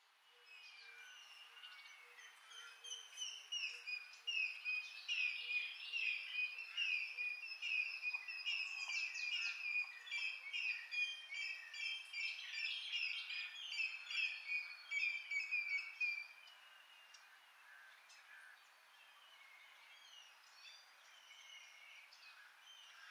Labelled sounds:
African Grey Hornbill (Lophoceros nasutus)
- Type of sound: song
- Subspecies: nasutus
- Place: Parc forestier de Hann, Dakar, Senegal
- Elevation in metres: 10
- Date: 2016-05-07 10:30
- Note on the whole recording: 2-3 birds singing from top of a dead tree